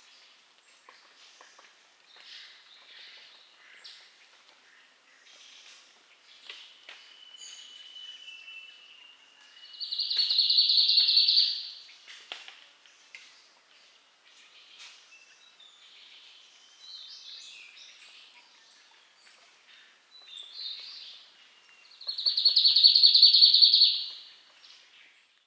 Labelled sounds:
Hume's Treecreeper (Certhia manipurensis)
- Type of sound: song